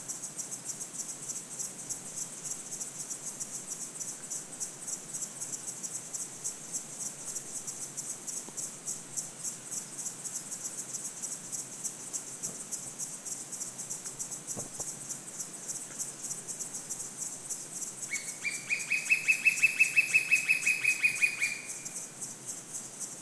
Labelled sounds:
Planalto Woodcreeper (Dendrocolaptes platyrostris)
- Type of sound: song